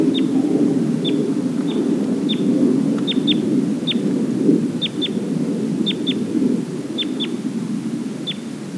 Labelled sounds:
Red Crossbill (Loxia curvirostra)
- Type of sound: flight call
- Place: Grassy Hollow, Angeles National Forest, Los Angeles County, California, United States
- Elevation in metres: 2200
- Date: 2020-01-20 09:26
- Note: Type 2 flight calls recorded in an area with Jeffrey pine, white fir, and sugar pine in moderately windy conditions. Equipment: Sony PCM-M10 recorder and a Sennheiser ME67 microphone